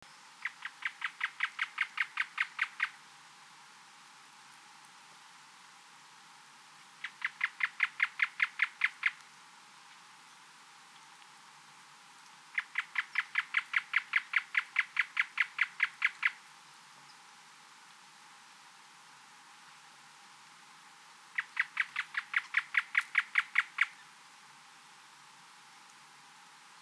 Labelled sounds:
Serra Antwren (Formicivora serrana)
- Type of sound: song
- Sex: male
- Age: adult
- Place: Carlos Chagas, Minas Gerais, Brazil
- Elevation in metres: 280
- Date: 2019-09-21 06:00
- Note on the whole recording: FCF 2771